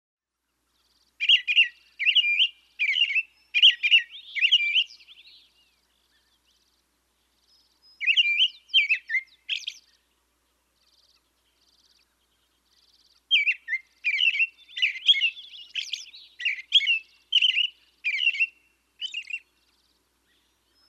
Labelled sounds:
American Robin (Turdus migratorius)
- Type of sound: song
- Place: Nome, Nome, Alaska, United States
- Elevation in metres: 10
- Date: 2016-06-01 05:00